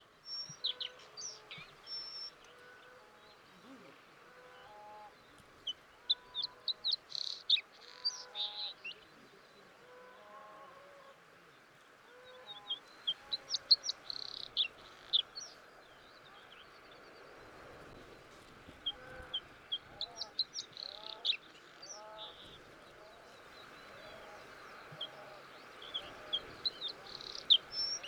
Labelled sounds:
Bluethroat (Luscinia svecica)
- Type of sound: song
- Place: El Barco de Ávila - Piedrahíta (Alto Tormes y Valle del Corneja) (near Guisando), Ávila, Castile and León, Spain
- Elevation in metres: 1900
- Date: 2022-06-13 11:30